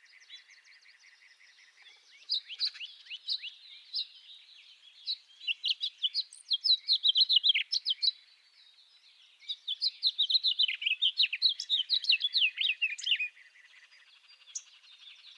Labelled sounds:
House Finch (Haemorhous mexicanus)